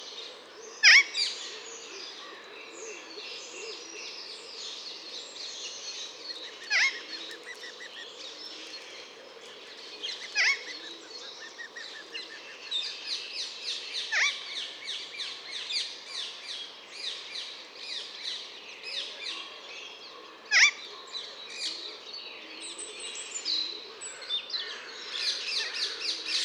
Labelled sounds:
Alexandrine Parakeet (Psittacula eupatria)
- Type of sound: call
- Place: Antony, Hauts-de-Seine, Île-de-France, France
- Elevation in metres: 60
- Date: 2021-03-14 07:30